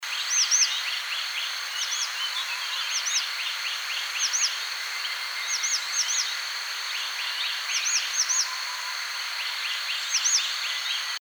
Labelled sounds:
Grey-chinned Minivet (Pericrocotus solaris)
- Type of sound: call
- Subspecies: griseogularis
- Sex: male
- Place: Heping District, Taichung City, Taiwan
- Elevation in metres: 800
- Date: 2014-05-08 12:36